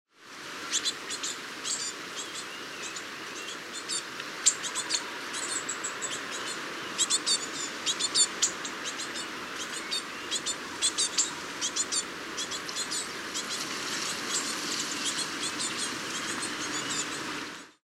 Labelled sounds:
Cinereous Tit (Parus cinereus)